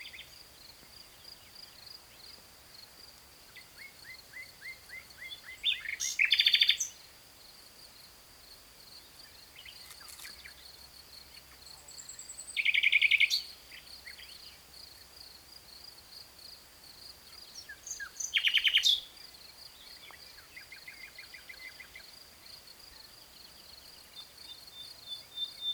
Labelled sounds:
Common Nightingale (Luscinia megarhynchos)
- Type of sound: song